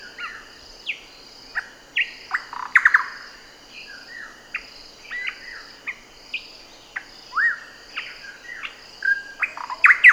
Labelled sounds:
Eastern Nicator (Nicator gularis)
- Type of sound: song